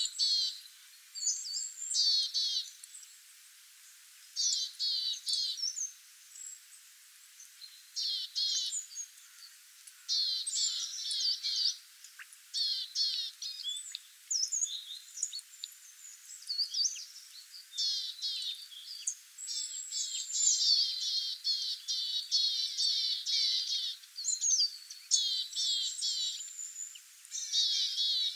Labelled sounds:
Willow Tit (Poecile montanus)
- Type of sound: call